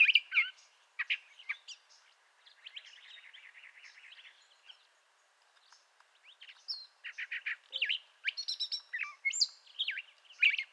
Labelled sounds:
Curve-billed Thrasher (Toxostoma curvirostre)
- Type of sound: song